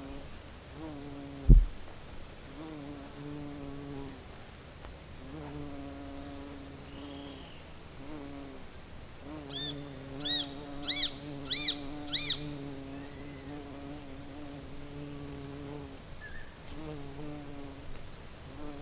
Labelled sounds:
Roadside Hawk (Rupornis magnirostris)
- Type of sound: song